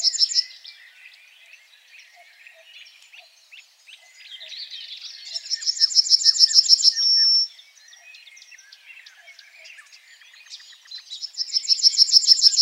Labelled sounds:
Yellowhammer (Emberiza citrinella)
- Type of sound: song